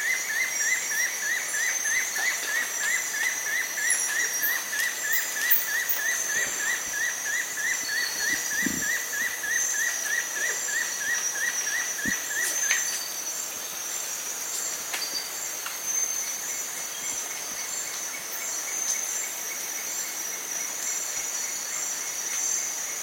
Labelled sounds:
Spotted Puffbird (Bucco tamatia)
- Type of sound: song